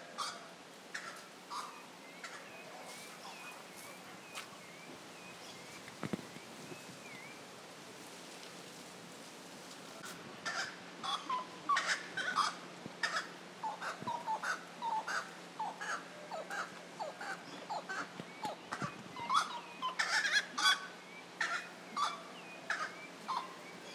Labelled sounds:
Grey-cowled Wood Rail (Aramides cajaneus)
- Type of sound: song